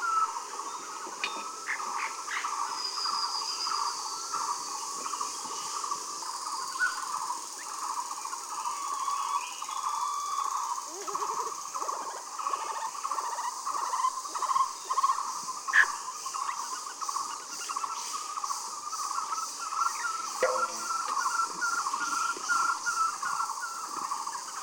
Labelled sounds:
White-cheeked Partridge (Arborophila atrogularis)
- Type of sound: call